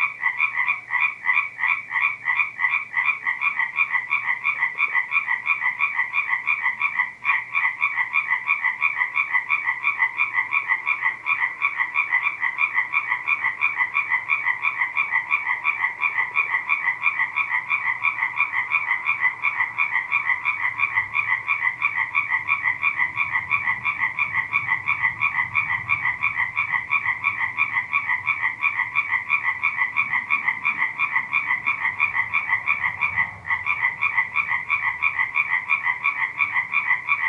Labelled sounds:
Hyla intermedia
- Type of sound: advertisement call